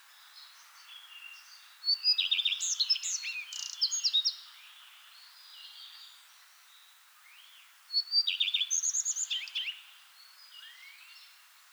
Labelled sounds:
Common Redstart (Phoenicurus phoenicurus)
- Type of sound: song